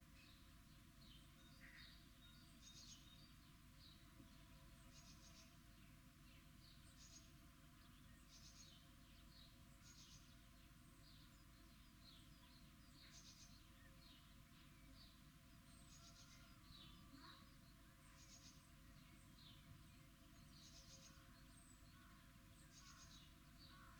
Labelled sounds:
Great Tit (Parus major)
- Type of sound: aberrant, call
- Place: diedorf, kursana..domizil..'haus vinzenz'/schwaben, bayern, Germany
- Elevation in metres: 500
- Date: 2023-03-12